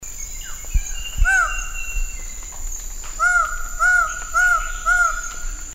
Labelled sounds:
Twelve-wired Bird-of-paradise (Seleucidis melanoleucus)
- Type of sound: call
- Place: Jalan Korea, near Nimbokrang Village, Papua, New Guinea, Indonesia
- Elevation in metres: 30
- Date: 2008-08-01